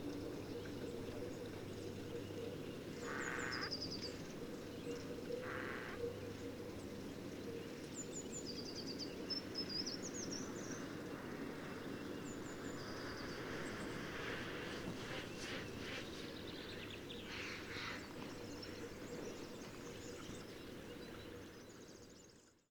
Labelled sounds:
Cinereous Vulture (Aegypius monachus)
- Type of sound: flight call